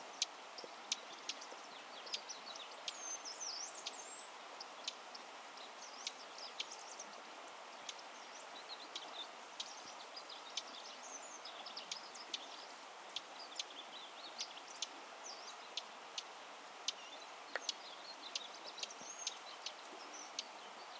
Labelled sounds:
Dusky Warbler (Phylloscopus fuscatus)
- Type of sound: call
- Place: Batshireet, Khentii, Mongolia
- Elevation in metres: 1200
- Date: 2018-09-19 08:00